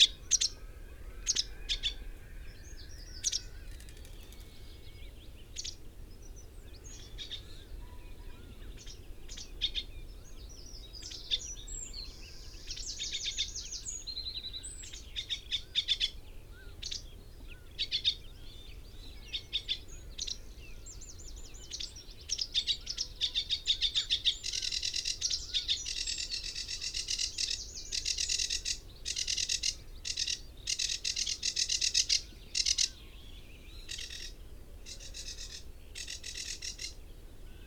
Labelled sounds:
Sedge Warbler (Acrocephalus schoenobaenus)
- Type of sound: song
- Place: Argyll and Bute, Scotland, United Kingdom
- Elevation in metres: 0
- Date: 2018-05-23 06:53